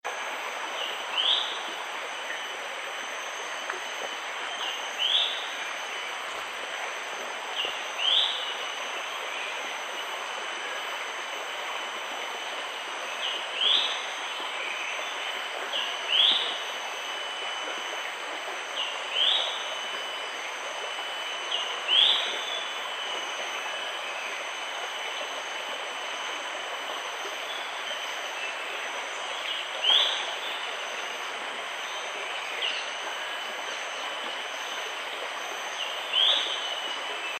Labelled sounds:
Horsfield's Babbler (Malacocincla sepiaria)
- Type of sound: song
- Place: Ulu Temburong, Temburong, Brunei
- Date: 2021-06-30 08:33